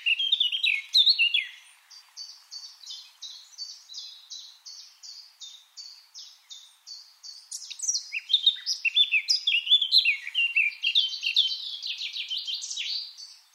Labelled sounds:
Eurasian Blackcap (Sylvia atricapilla)
- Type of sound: song